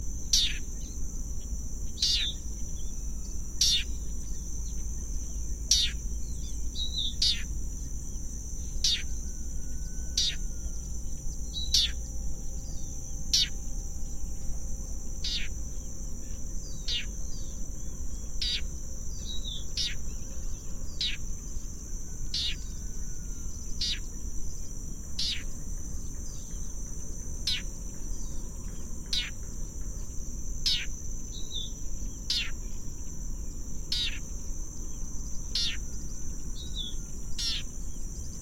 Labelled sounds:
Yellow-breasted Chat (Icteria virens)
- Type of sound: call
- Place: Minatitlan, refineria de SAnta Alejandrina, Veracruz, Mexico
- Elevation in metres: 40
- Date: 2013-10-02 08:30